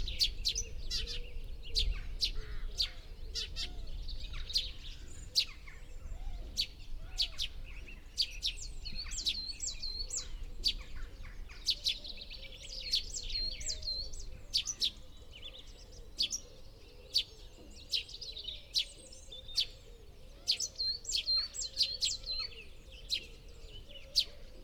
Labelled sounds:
Coal Tit (Periparus ater)
- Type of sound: call